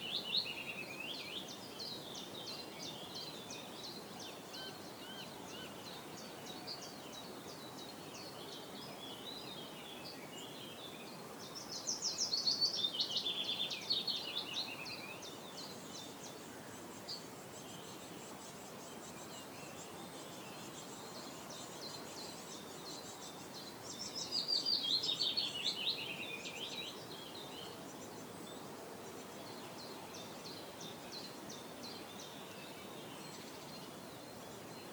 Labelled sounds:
Willow Warbler (Phylloscopus trochilus)
- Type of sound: song